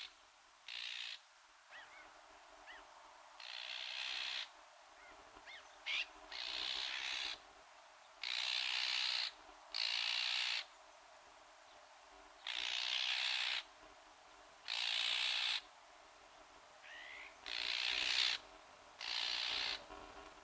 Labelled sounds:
Iberian Magpie (Cyanopica cooki)
- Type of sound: call